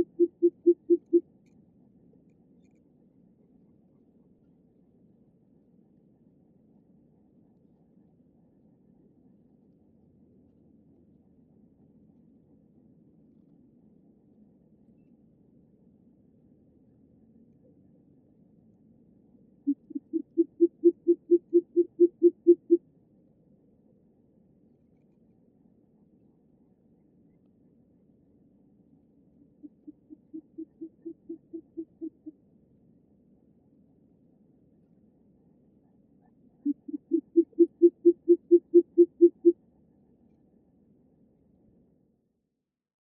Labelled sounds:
Short-eared Owl (Asio flammeus)
- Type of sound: flight call, song
- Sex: male
- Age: adult
- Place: Poland
- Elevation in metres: 110
- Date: 2019-04-28 23:00